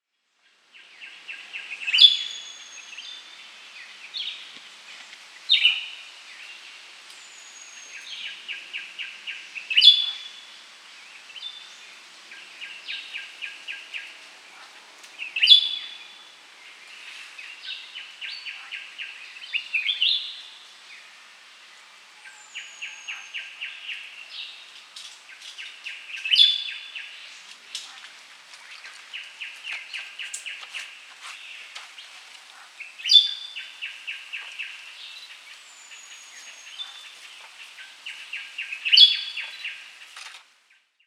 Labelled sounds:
Blue-winged Leafbird (Chloropsis moluccensis)
- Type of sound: call
- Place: near Pha Kluay Mai Campground, Khao Yai National Park, Nakhon Ratchasima, Thailand
- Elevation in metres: 700
- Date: 2016-04-26 07:30